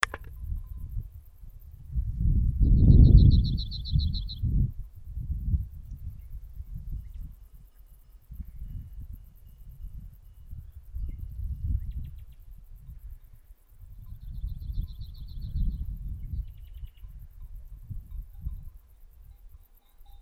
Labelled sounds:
Cirl Bunting (Emberiza cirlus)
- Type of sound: song
- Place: Jelesnicka klisura (near Čukljenik), Nišavski okrug, Serbia
- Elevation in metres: 380
- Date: 2017-06-16 16:00